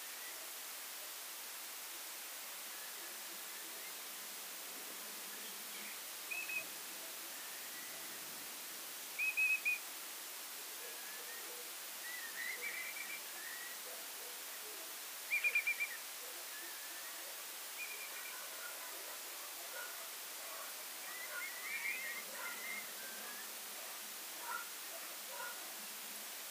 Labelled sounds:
Eurasian Whimbrel (Numenius phaeopus)
- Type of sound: nocturnal flight call